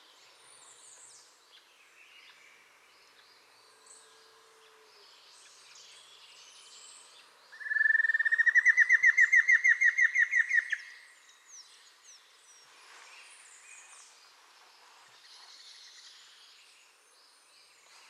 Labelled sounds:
Giant Antshrike (Batara cinerea)
- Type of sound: song